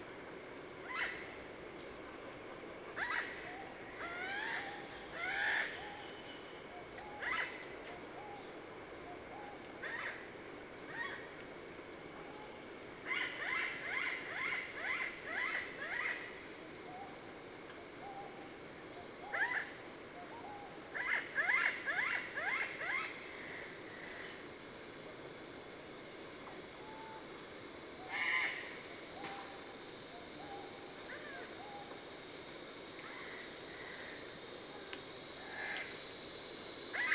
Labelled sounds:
Eclectus Parrot (Eclectus roratus)
- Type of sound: call